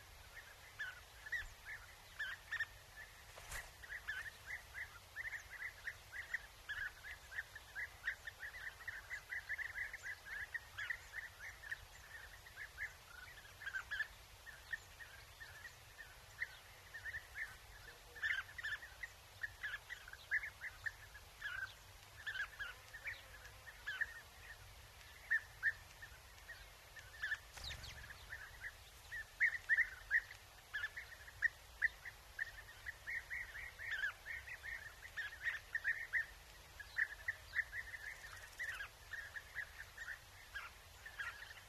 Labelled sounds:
European Bee-eater (Merops apiaster)